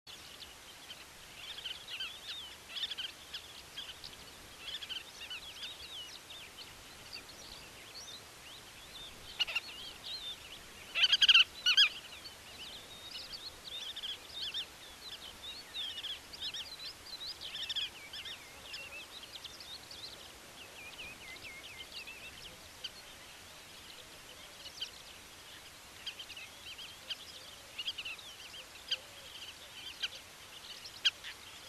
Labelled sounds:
Collared Pratincole (Glareola pratincola)
- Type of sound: flight call, song
- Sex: female, male
- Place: brazo del este, sevilla, andalucía, Spain
- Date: 2016-05-20
- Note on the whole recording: Colonia de cría en un valdío. El brazo del este es un complejo mosaico de campos de arroz, canales de irrigación de éstos y valdíos. Los canales de riego acaban llenándose de diferentes tipos de vegetación de humedal y congregan mucha vida. En concreto este audio está realizado en una extensión valdía